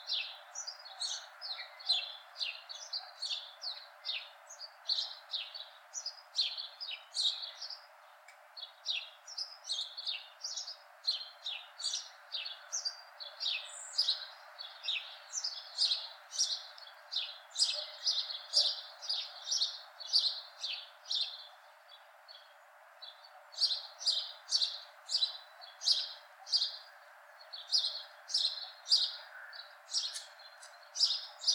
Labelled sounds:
Eurasian Tree Sparrow (Passer montanus)
- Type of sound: song